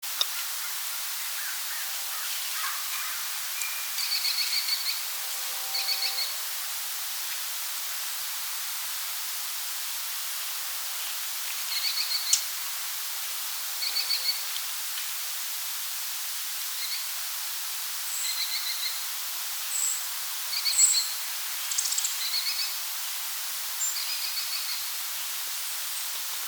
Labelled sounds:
American Kestrel (Falco sparverius)
- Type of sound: call
- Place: Smith Bybee Wetlands, North Portland, Multnomah County, Oregon, United States
- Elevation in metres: 0
- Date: 2019-12-05 12:44